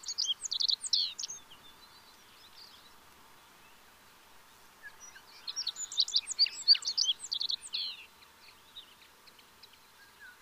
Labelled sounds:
Rock Bunting (Emberiza cia)
- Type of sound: song